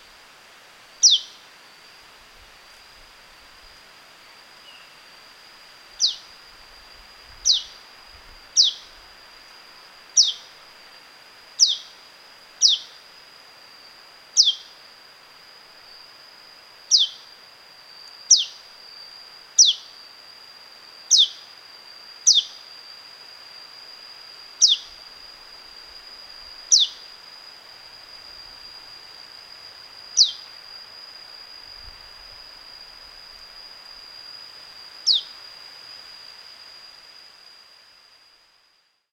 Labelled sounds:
Rufescent Prinia (Prinia rufescens)
- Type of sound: song